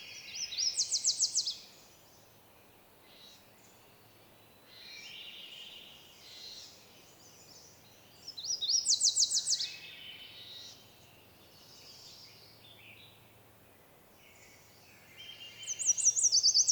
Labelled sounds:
American Yellow Warbler (Setophaga aestiva)
- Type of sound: song
- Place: Domano Park, Canada
- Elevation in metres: 600
- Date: 2022-06-12 06:00